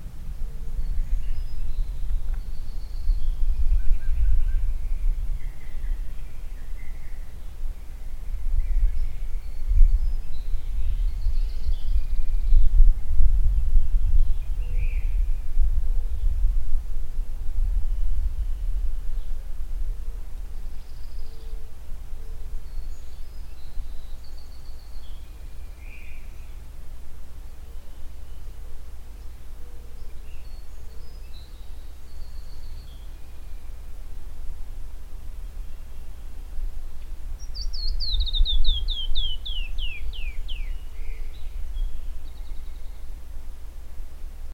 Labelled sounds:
Canyon Wren (Catherpes mexicanus)
- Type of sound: song